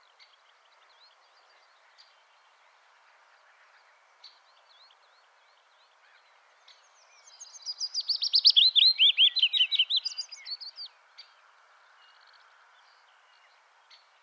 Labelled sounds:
Willow Warbler (Phylloscopus trochilus)
- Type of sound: song